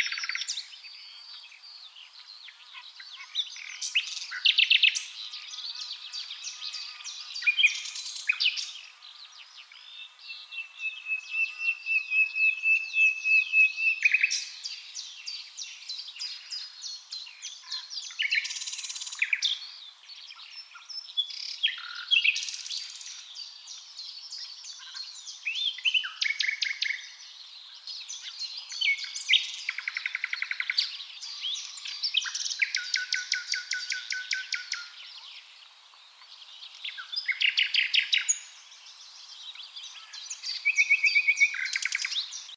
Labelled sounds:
Common Nightingale (Luscinia megarhynchos)
- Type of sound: song